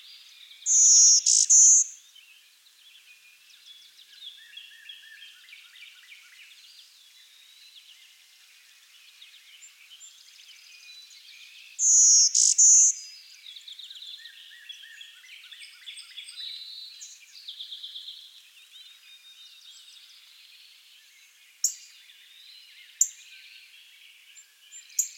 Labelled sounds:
Blue-winged Warbler (Vermivora cyanoptera)